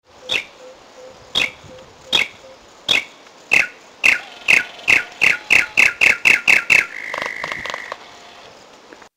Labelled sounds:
White-winged Swamp Warbler (Bradypterus carpalis)
- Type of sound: song
- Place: Kabaya Valley Papyrus Swamps, SE Rwanda, Rwanda
- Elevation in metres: 1400
- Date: 2010-01-17 10:45
- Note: Camera lens can also be heard closing during the recording, as can the characteristic burring of wings at the end of the call